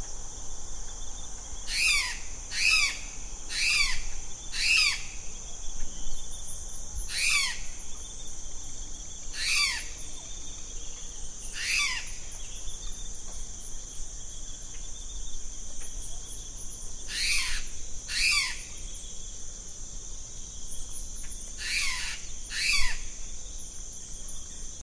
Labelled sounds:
Brown Jay (Psilorhinus morio)
- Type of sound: call